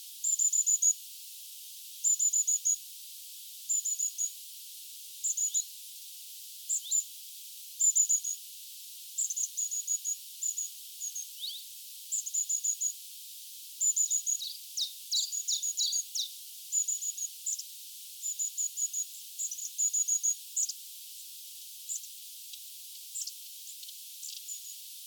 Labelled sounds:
Long-tailed Tit (Aegithalos caudatus)
- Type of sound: call
- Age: adult
- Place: Ger, Pyrénées-Atlantiques, Aquitaine, France
- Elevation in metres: 420
- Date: 2021-03-28 12:00